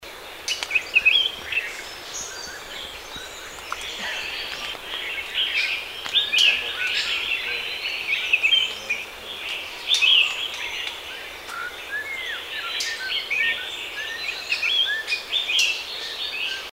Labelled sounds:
Red-whiskered Bulbul (Pycnonotus jocosus)
- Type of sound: song
- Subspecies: emeria
- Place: Nameri National Park, Assam, India
- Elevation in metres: 190
- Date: 2012-11-27 07:30
- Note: In open habitat next to the ranger station